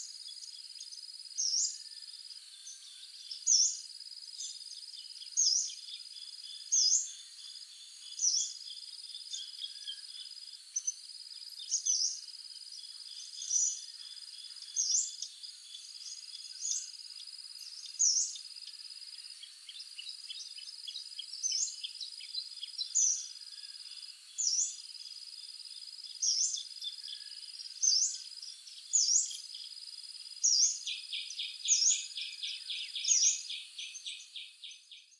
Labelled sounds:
Yellow-browed Warbler (Phylloscopus inornatus)
- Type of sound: call